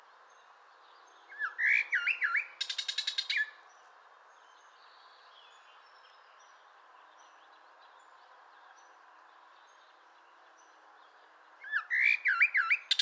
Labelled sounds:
Blue Mockingbird (Melanotis caerulescens)
- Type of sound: song
- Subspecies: caerulescens
- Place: Lomas de Bezares Miguel Hidalgo Mexico city, Mexico
- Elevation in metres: 2500
- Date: 2021-03-23 06:30
- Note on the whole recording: wildtronics mono amplified TAscam Dr 05 early morning just day light coming in